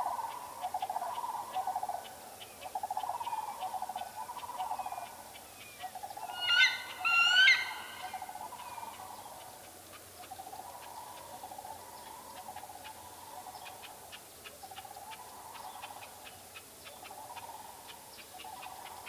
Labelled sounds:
Bald Eagle (Haliaeetus leucocephalus)